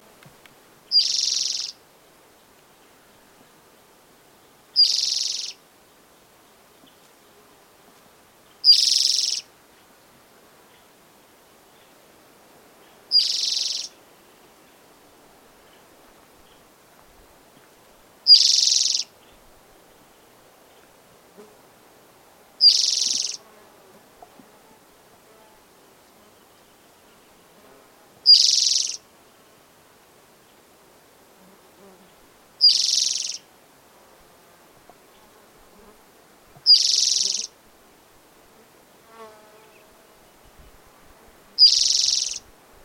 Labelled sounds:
Spotted Towhee (Pipilo maculatus)
- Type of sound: song
- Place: Sunset Ridge Trail, Angeles National Forest, Los Angeles County, California, United States
- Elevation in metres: 1500
- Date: 2016-04-17 12:32